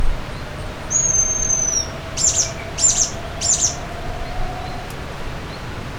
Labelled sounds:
Maroon-belted Chat-Tyrant (Ochthoeca thoracica)
- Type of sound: song
- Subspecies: thoracica
- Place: Chakone, La Paz, BO, Bolivia
- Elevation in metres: 3000
- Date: 2006-10-05 07:05
- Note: track T1190. Habitat: Chusquea, edge of Rio Keara. Weather: Cold, variable, overcast. Perch height: 3m. Distance to observer: 8m. Id-ed by: Voice+sight. Sex of main vocalizer: M?. Number vocalizing: 1